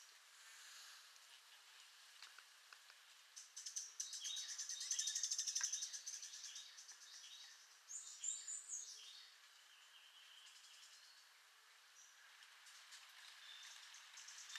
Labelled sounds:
Cinnamon Hummingbird (Amazilia rutila)
- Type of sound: call